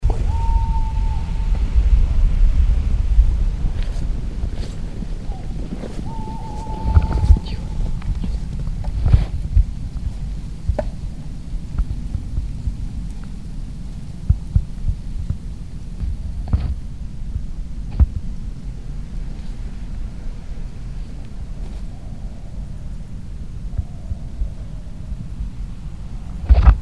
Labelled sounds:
Tawny Owl (Strix aluco)
- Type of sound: song
- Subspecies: aluco
- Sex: male
- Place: Velyka Homil'sha, Zmiivs'kyi district, Kharkiv Oblast, Ukraine
- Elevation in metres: 100
- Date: 2012-01-25 20:00